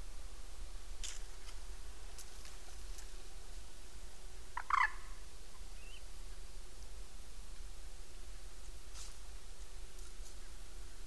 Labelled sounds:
Common Moorhen (Gallinula chloropus)
- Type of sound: call